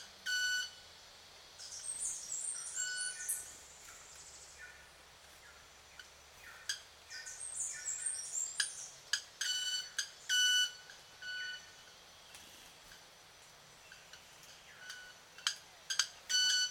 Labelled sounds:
Club-winged Manakin (Machaeropterus deliciosus)
- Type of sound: song